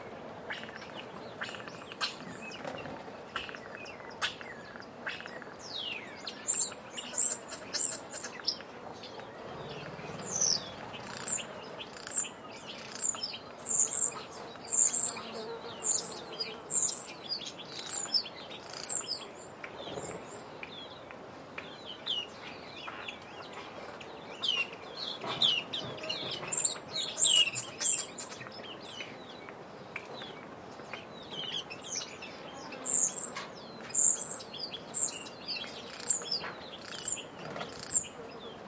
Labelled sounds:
Common Starling (Sturnus vulgaris)
- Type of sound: song
- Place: Grahamstown, Western District, Eastern Cape, South Africa
- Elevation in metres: 600
- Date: 2017-05-18 14:30
- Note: A small flock of Common Starlings heard in a tree full of Cat's Thorn berries in early winter